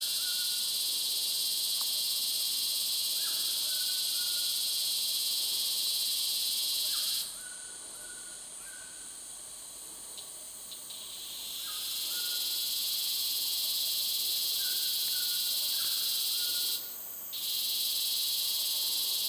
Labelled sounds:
White-throated Toucan (Ramphastos tucanus)
- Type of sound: song
- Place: San José de Payamino, Loreto, Orellana, Ecuador
- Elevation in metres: 300
- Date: 2019-02-20 12:00